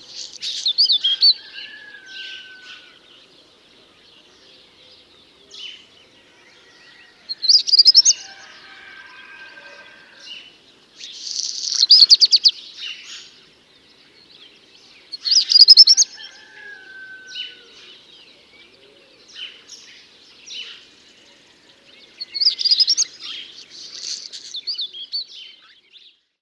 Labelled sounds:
Black Redstart (Phoenicurus ochruros)
- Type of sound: song